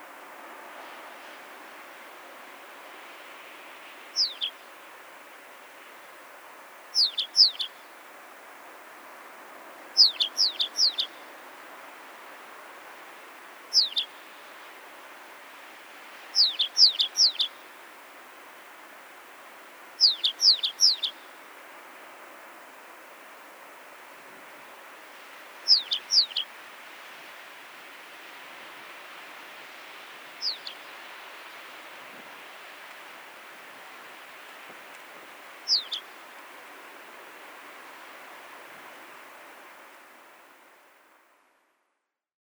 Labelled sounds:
New Zealand Pipit (Anthus novaeseelandiae)
- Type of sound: song